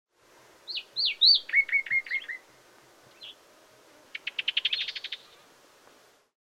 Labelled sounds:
Layard's Warbler (Curruca layardi)
- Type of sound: call, song
- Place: Spreethoogte Pass, Namibia
- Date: 2016-11-07 8:00